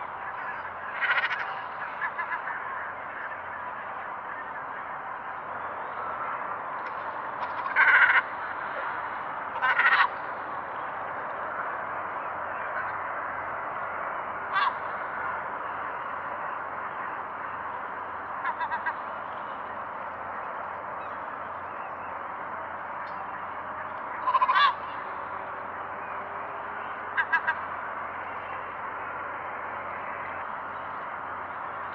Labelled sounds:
Great Cormorant (Phalacrocorax carbo)
- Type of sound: call